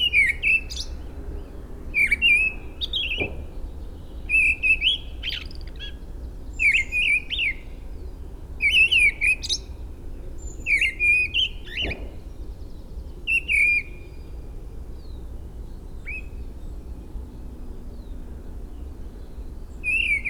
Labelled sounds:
Mistle Thrush (Turdus viscivorus)
- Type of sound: song